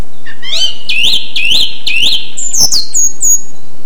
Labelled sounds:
Song Thrush (Turdus philomelos)
- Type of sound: song
- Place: Champorcher, Aosta Valley, Aosta, Italy
- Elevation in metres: 1700
- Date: 2022-04-28 18:30